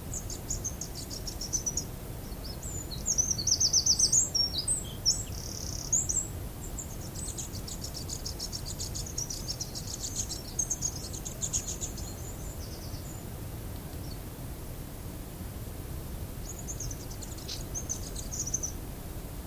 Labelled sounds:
Eurasian Reed Warbler (Acrocephalus scirpaceus)
- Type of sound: call